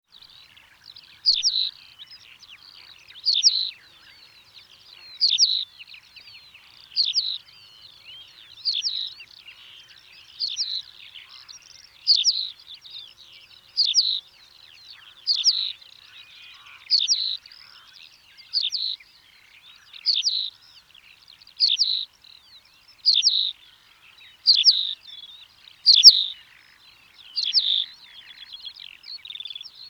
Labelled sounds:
Tawny Pipit (Anthus campestris)
- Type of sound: song
- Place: Ravlunda skjutfält, Skåne, Sweden
- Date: 2009-05-17